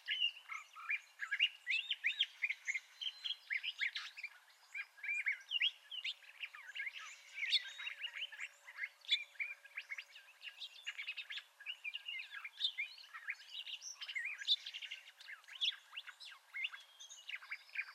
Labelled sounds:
Curve-billed Thrasher (Toxostoma curvirostre)